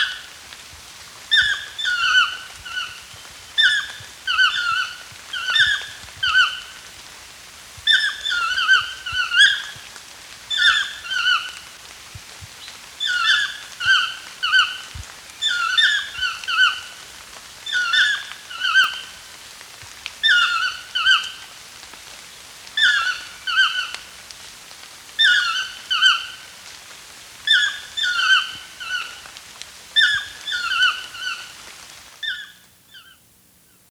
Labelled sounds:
Yellow-throated Toucan (Ramphastos ambiguus)
- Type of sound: duet